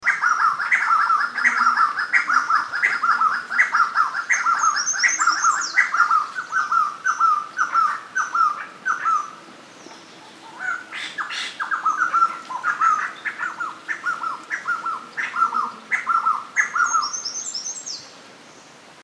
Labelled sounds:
White-crested Laughingthrush (Garrulax leucolophus)
- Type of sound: call, song
- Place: Mishmi Hills, nr Tawarigaon (1), Arunachal Pradesh, India
- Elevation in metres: 900
- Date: 2013-04-13 10:05